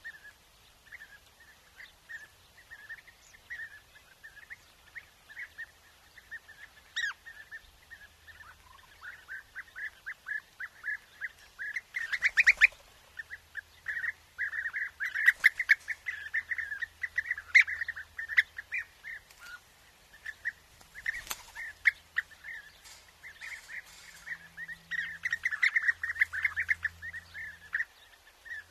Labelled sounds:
European Bee-eater (Merops apiaster)